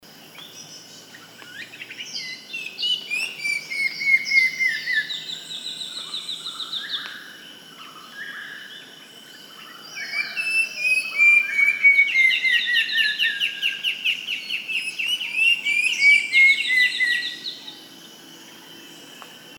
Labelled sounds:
Rufous-crowned Babbler (Malacopteron magnum)
- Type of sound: song
- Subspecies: magnum
- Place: Kubah National Park, nr Park HQ, Sarawak, Malaysia
- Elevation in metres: 180
- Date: 2014-02-18 07:34